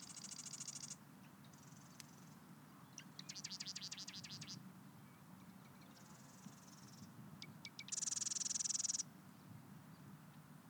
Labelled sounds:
Marsh Wren (Cistothorus palustris)
- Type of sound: song